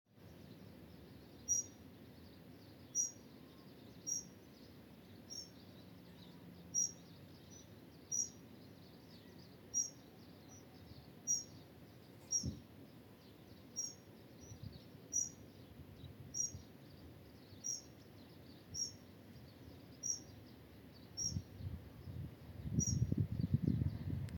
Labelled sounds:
Dunnock (Prunella modularis)
- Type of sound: call
- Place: San Giovanni in Fiore, Provincia di Cosenza, Calabria, Italy
- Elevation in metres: 1000
- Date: 2022-03-09 12:19